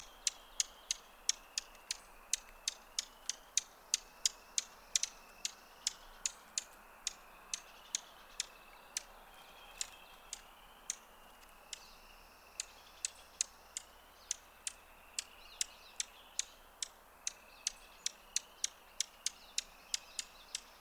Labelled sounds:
Dark-eyed Junco (Junco hyemalis)
- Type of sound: chip notes
- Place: 5 mi W Togwotee Pass, E of Grand Teton NP, Wyoming, United States
- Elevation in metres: 2800
- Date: 2007-06-11 11:38